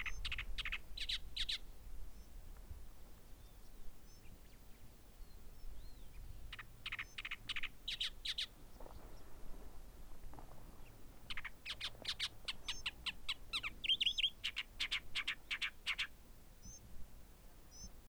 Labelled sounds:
Brown-backed Mockingbird (Mimus dorsalis)
- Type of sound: song